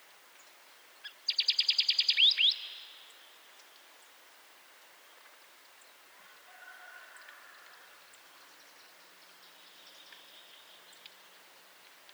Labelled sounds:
Canyon Towhee (Melozone fusca)
- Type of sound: song